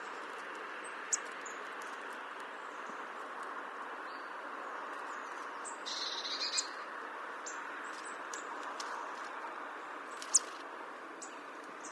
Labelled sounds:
Marsh Tit (Poecile palustris)
- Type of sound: call